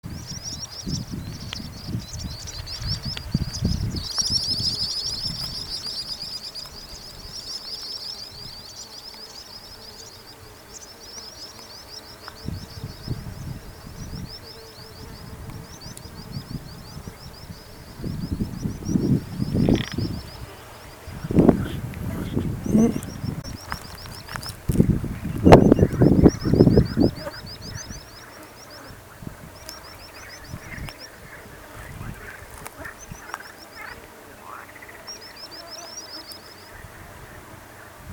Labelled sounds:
Common Sandpiper (Actitis hypoleucos)
- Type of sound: flight call
- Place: Shieli District, Kyzylorda Province, Kazakhstan
- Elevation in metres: 140
- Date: 2014-05-15 18:30